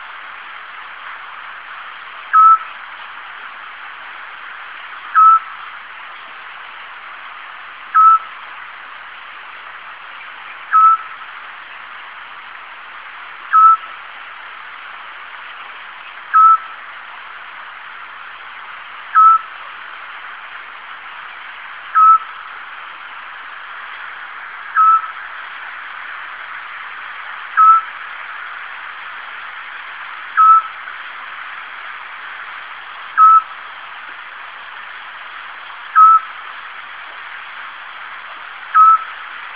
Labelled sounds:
Eurasian Scops Owl (Otus scops)
- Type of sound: song